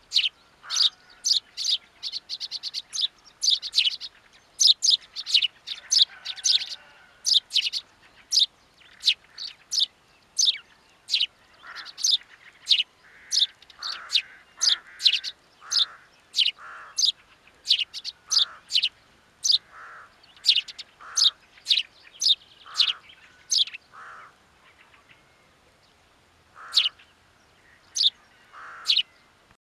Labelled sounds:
Eurasian Tree Sparrow (Passer montanus)
- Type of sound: song